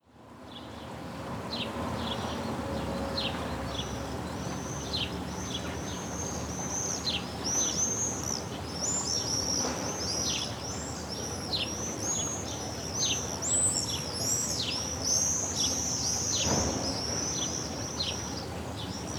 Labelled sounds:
Common Swift (Apus apus)
- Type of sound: flight call
- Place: Tamm, Baden-Württemberg, Germany
- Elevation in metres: 260
- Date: 2018-06-20 10:37
- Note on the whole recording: Swifts in low flight. High-pass filter 75 Hz 48 dB